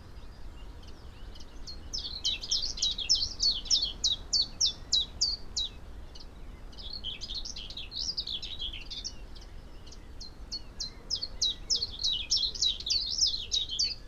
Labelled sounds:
Common Chiffchaff (Phylloscopus collybita)